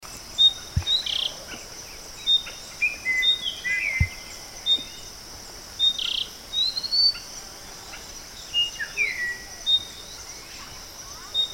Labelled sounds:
Little Pied Flycatcher (Ficedula westermanni)
- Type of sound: song
- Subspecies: westermanni
- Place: Mindanao; Mt. Kitanglad, Philippines
- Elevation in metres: 1400
- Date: 2010-04-16